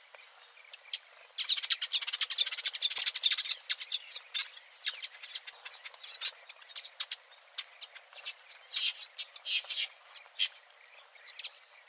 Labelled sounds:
Black-headed Weaver (Ploceus melanocephalus)